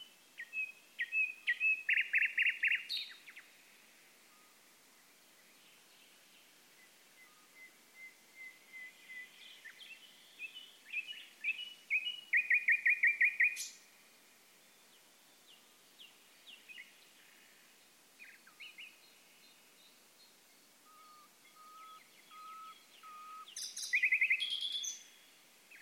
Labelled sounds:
Common Nightingale (Luscinia megarhynchos)
- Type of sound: song